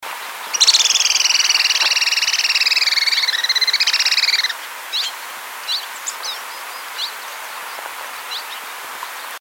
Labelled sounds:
Black-crested Tit-Tyrant (Anairetes nigrocristatus)
- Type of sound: song
- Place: Rio Chonta, 12km ne of Cajamarca, Cajamarca, Peru
- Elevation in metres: 2300
- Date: 2005-07-05 08:00